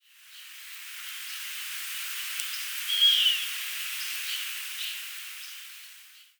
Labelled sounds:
Chimango Caracara (Milvago chimango)
- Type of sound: call
- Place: Parque San Borja, Santiago, Región Metropolitana, Chile
- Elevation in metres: 600
- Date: 2020-04-27 07:00